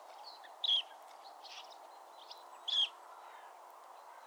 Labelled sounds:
Dunlin (Calidris alpina)
- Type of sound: flight call
- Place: Degernäs, Umeå, Västerbottens län, Sweden
- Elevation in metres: 10
- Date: 2018-08-26 08:00